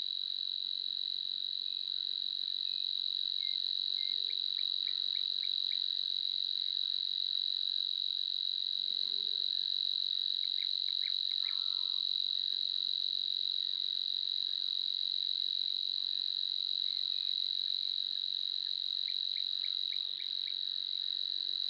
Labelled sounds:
Savi's Warbler (Locustella luscinioides)
- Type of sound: song